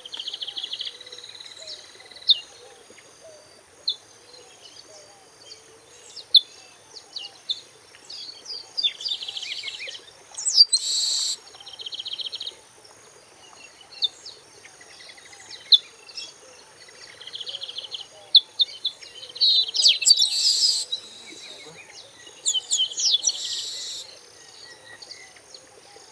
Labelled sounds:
Chestnut-capped Blackbird (Chrysomus ruficapillus)